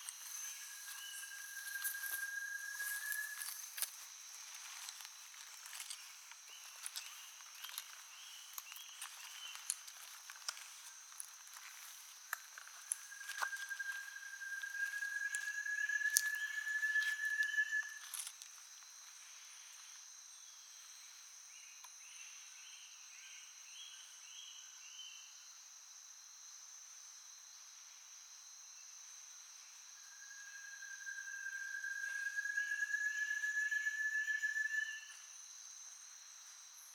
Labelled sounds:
Black-headed Antthrush (Formicarius nigricapillus)
- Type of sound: song
- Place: Esmeraldas: Reserva Canandé 351 m, Ecuador
- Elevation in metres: 340
- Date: 2022-11-15 06:30
- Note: Spontaneous song. Reserva Rio Canande ridge hike